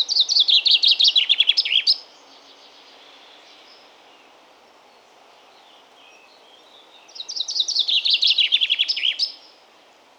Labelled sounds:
Common Chaffinch (Fringilla coelebs)
- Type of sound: song